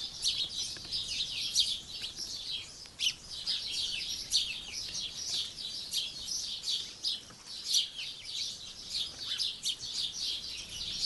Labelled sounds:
House Sparrow (Passer domesticus)